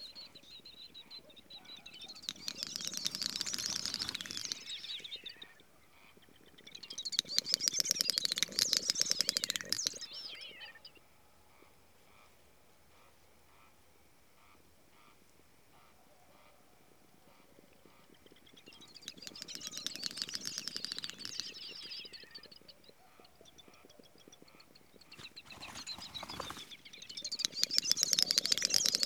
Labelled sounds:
Great Snipe (Gallinago media)